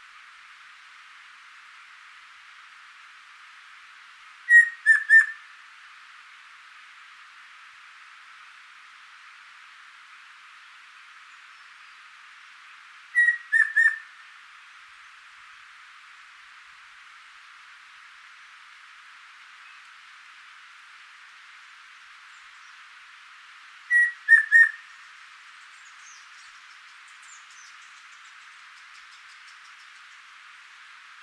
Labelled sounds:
Bay Antpitta (Grallaria capitalis)
- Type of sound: song